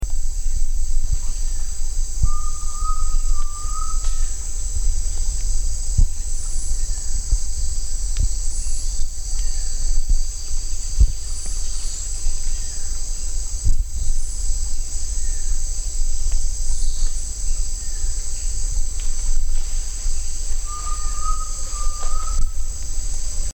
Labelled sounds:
Undulated Tinamou (Crypturellus undulatus)
- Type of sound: song
- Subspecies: undulatus
- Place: Amazonia Lodge, Alto Madre de Dios, Peru
- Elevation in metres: 500
- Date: 2003-09-02 16:00